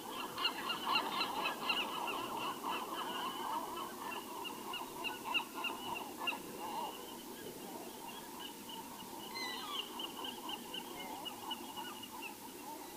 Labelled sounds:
Western Gull (Larus occidentalis)
- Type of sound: call